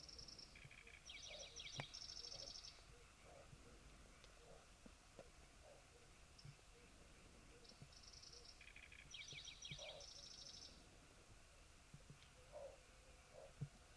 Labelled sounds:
Swinhoe's Rail (Coturnicops exquisitus)
- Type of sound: song